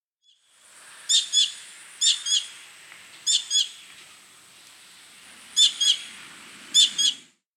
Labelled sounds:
Collared Kingfisher (Todiramphus chloris)
- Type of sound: call
- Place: Tuaran, Bahagian Pantai Barat, Sabah, Malaysia
- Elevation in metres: 10
- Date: 2015-07-18 17:00